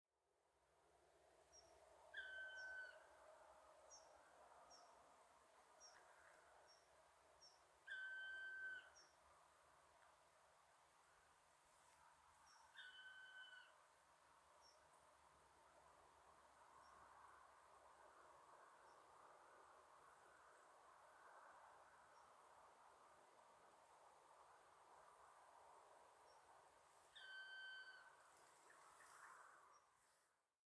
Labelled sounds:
Black Woodpecker (Dryocopus martius)
- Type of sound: call
- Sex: male
- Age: adult
- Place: Viborg, Viborg Municipality, Central Denmark Region, Denmark
- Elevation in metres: 40
- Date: 2021-12-26 11:53
- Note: Mobile recording. Amplified and HPF@1375 Hz. A couple of distracting mechanical snaps cut out - less than 2 secs in total - between 2nd and 3rd call